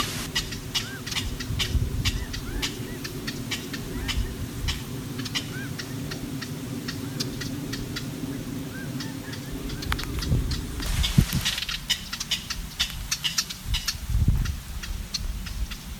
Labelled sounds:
King Rail (Rallus elegans)
- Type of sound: call
- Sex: male
- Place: Backridge Rd., Jefferson County, Texas, United States
- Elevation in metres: 0
- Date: 2016-12-28 11:00
- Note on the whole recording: Recorded with iPhone SE. Amplification, high pass filter used in Audacity. Same bird as XC383659 and XC383661